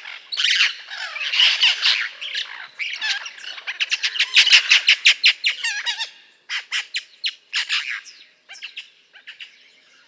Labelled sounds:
White-fronted Amazon (Amazona albifrons)
- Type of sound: call